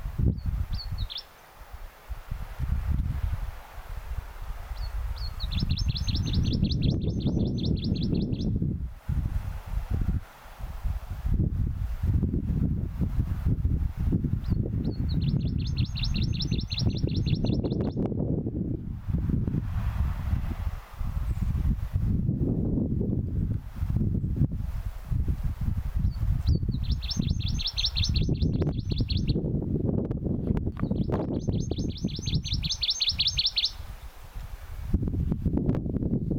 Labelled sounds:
Barratt's Warbler (Bradypterus barratti)
- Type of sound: call